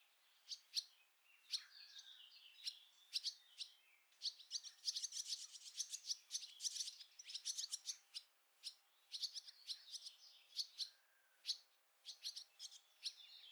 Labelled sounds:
Barn Swallow (Hirundo rustica)
- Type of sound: begging call